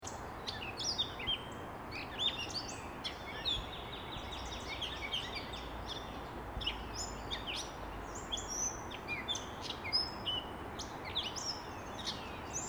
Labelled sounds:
Grey Catbird (Dumetella carolinensis)
- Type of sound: song
- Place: Eastchester, Westchester County, New York, United States
- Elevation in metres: 40
- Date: 2018-05-01 07:30
- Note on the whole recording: Recorded on a Tascam DR-05 with a Polsen SCL-1075, amplified on Garage Band. Individual singing from low in brushy understory. Urban forest environment on clear day with low wind